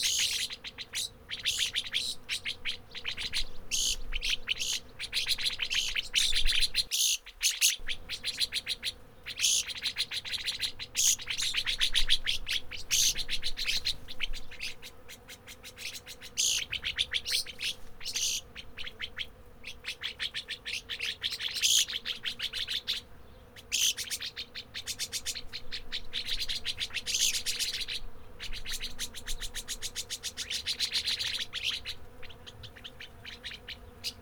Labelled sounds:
Rosy Starling (Pastor roseus)
- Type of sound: call